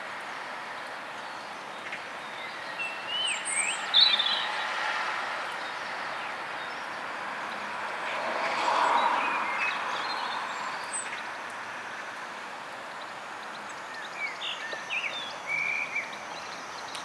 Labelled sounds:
European Robin (Erithacus rubecula)
- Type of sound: song